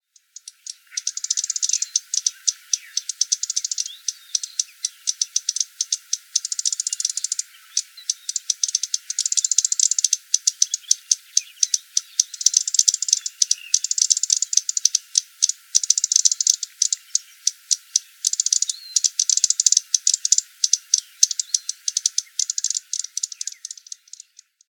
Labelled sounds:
Neddicky (Cisticola fulvicapilla)
- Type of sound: call
- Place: City of Matlosana (near Erma), Southern DC, North West, South Africa
- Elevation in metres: 1500
- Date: 2021-01-30 08:30